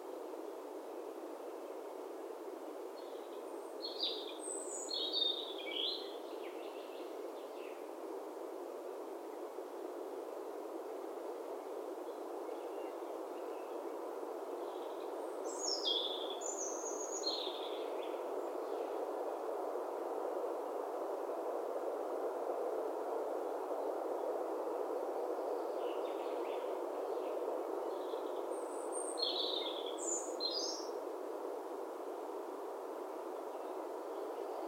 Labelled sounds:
European Robin (Erithacus rubecula)
- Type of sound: song